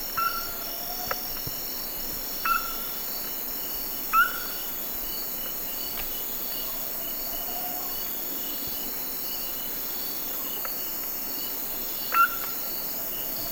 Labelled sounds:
Short-tailed Nighthawk (Lurocalis semitorquatus)
- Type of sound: canto